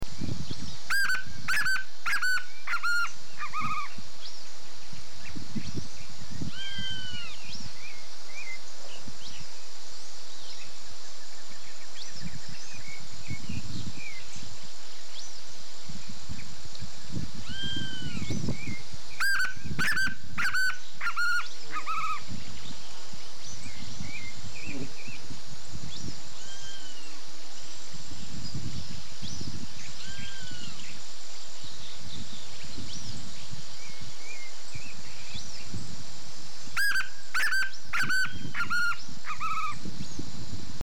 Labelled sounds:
White-eared Puffbird (Nystalus chacuru)
- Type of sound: song
- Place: Reserva Ecológica de Guapiaçu, RJ, Brazil
- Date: 2006-10-10 10:00